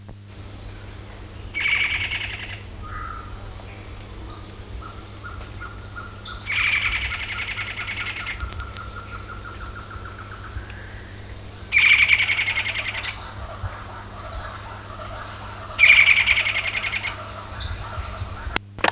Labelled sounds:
Goeldi's Antbird (Percnostola goeldii)
- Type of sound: call
- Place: Pantiacolla Lodge, Madre de Dios, Peru
- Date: 2001-10-10